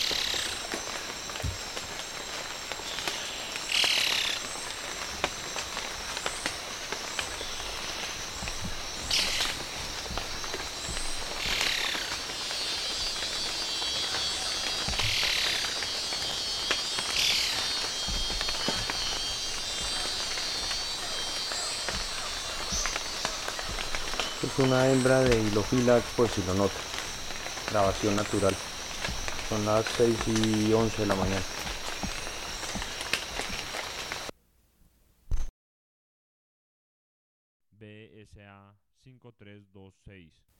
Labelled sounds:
Common Scale-backed Antbird (Willisornis poecilinotus)